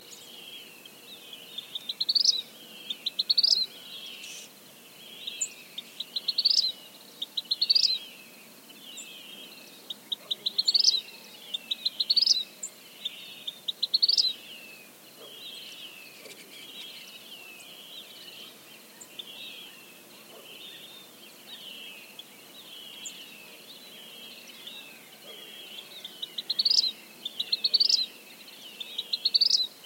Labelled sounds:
Vermilion Flycatcher (Pyrocephalus obscurus)
- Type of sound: song
- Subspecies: flammeus
- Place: Blythe, Riverside, California, United States
- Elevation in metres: 80
- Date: 2013-03-30 06:15
- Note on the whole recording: Male singing at dawn, perched in a mesquite. Residential area